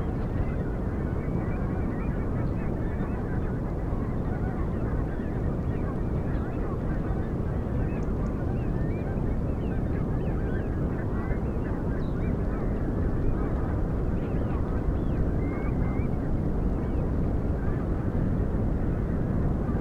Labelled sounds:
Pink-footed Goose (Anser brachyrhynchus)